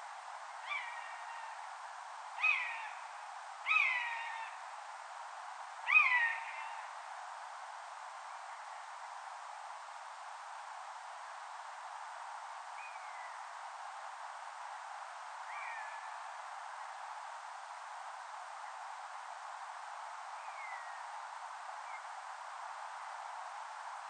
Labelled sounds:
Eurasian Jay (Garrulus glandarius)
- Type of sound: call